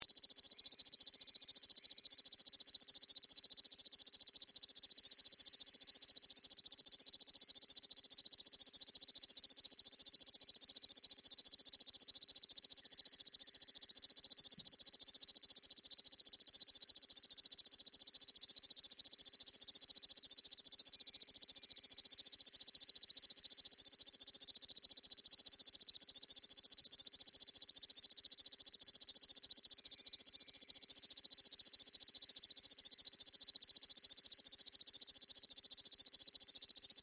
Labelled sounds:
River Warbler (Locustella fluviatilis)
- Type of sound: song
- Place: Bialowieza, Poland
- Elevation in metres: 170
- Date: 2012-05-21 00:00